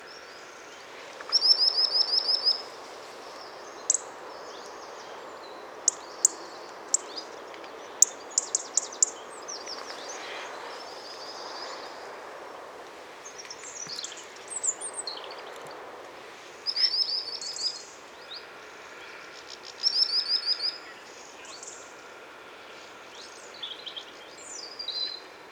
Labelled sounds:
Common Sandpiper (Actitis hypoleucos)
- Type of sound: flight call
- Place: Herblay, Val-d'Oise, Île-de-France, France
- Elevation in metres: 20
- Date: 2020-11-28 08:00